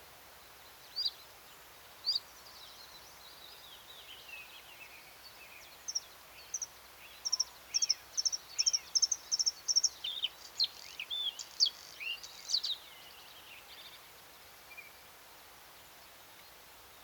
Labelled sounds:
Bluethroat (Luscinia svecica)
- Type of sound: song